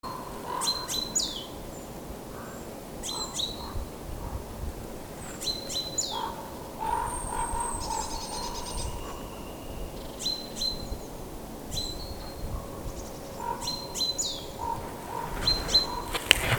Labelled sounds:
Great Tit (Parus major)
- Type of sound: song
- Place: Cheboksary, gorod Cheboksary, Республика Чувашская - Чувашия, Russian Federation
- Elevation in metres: 190
- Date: 2015-03-07 10:00